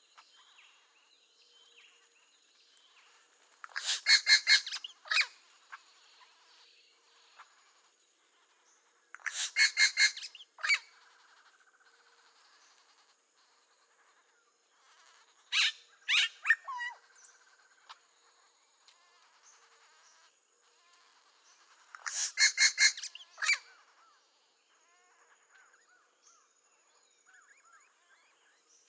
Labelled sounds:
Yellow-rumped Cacique (Cacicus cela)